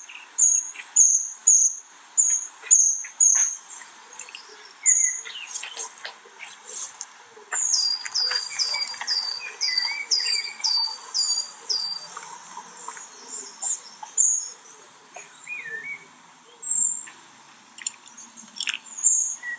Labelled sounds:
Short-toed Treecreeper (Certhia brachydactyla)